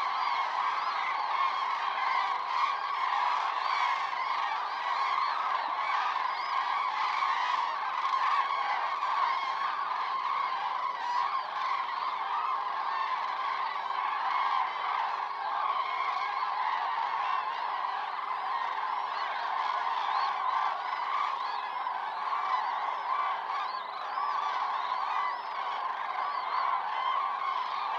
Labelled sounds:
Common Crane (Grus grus)